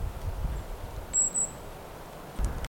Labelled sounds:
Golden-crowned Kinglet (Regulus satrapa)
- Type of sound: call
- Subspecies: satrapa
- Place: Talladega National Forest, United States
- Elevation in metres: 400
- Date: 2016-02-28 10:30